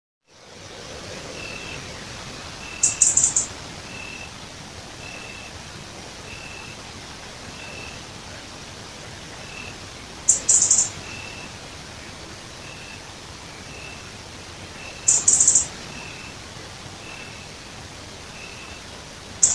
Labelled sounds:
European Robin (Erithacus rubecula)
- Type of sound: call
- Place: Borovata gora, Strelcha, Pazardzhik Province, Bulgaria
- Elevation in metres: 480
- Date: 2015-09-10 20:01